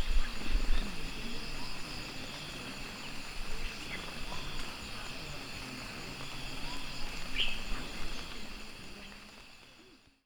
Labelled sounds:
Red-whiskered Bulbul (Pycnonotus jocosus)